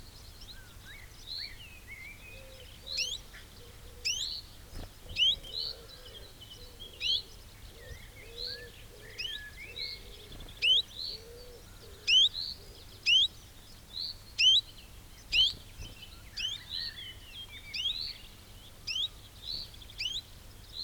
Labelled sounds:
Common Chiffchaff (Phylloscopus collybita)